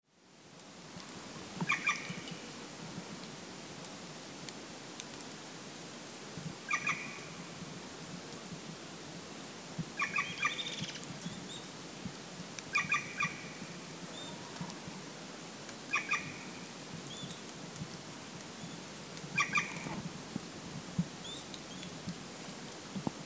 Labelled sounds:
White-tailed Jay (Cyanocorax mystacalis)
- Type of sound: call
- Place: Reserva Natural La Ceiba (Zapotillo - Loja) Cabeza de Toro, Ecuador
- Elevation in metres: 460
- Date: 2014-09-02 08:00